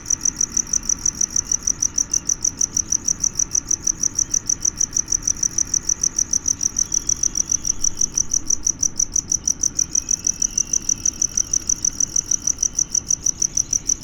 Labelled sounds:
Indian House Cricket (Gryllodes sigillatus)